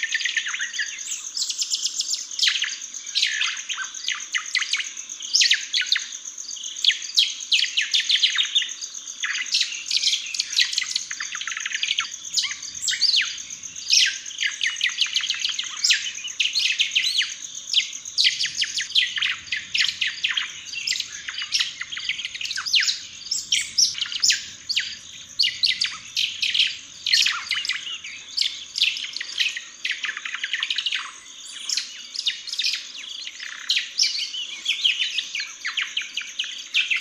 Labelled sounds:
White-browed Sparrow-Weaver (Plocepasser mahali)
- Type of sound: song